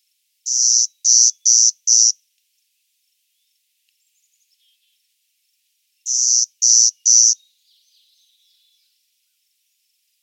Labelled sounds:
Clay-colored Sparrow (Spizella pallida)
- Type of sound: song